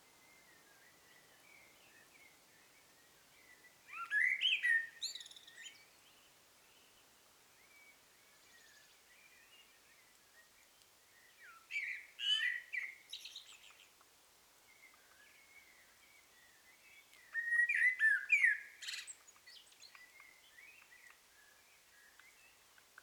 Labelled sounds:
Common Blackbird (Turdus merula)
- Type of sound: song